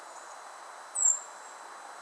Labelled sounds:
Eurasian Treecreeper (Certhia familiaris)
- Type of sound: call
- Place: Hov, Uppsala, Uppsala län, Sweden
- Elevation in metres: 30
- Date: 2021-09-20 10:54